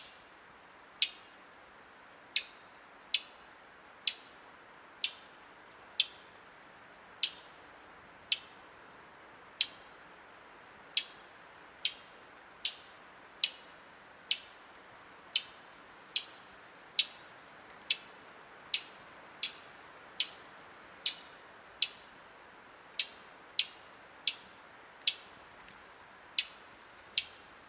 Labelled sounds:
Red Fox Sparrow (Passerella iliaca)
- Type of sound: call